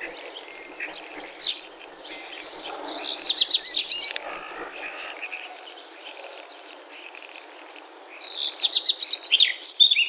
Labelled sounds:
Black Redstart (Phoenicurus ochruros)
- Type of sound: song